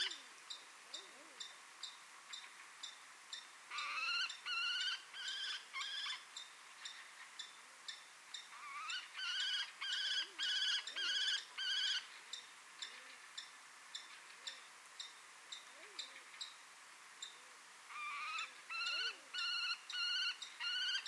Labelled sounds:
Common Kestrel (Falco tinnunculus)
- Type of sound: call